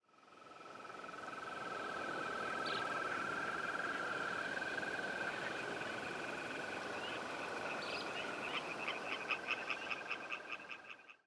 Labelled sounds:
Curlew Sandpiper (Calidris ferruginea)
- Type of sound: flight call
- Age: adult
- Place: Sentina Natural Regional Reserve, San Benedetto del Tronto, AP, Italy
- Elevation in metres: 0
- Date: 2023-04-28 20:00
- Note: Feeding in shallow water and suddenly taking flight